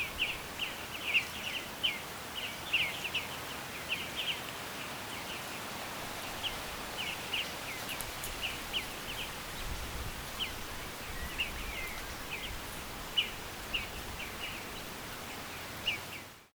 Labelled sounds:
Western Bluebird (Sialia mexicana)
- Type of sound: call